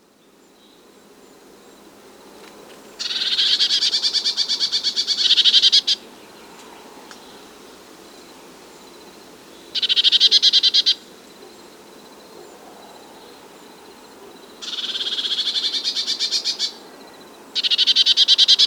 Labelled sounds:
Eurasian Blue Tit (Cyanistes caeruleus)
- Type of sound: call